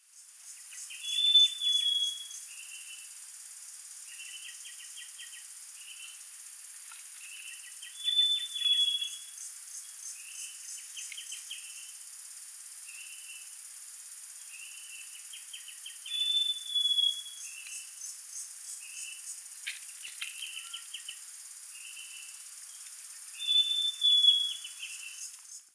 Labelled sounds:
Spot-necked Babbler (Stachyris strialata)
- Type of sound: song
- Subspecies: tonkinensis
- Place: Tad Kuang Si (spring area), Luang Prabang, Laos
- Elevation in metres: 600
- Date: 2021-04-03 17:30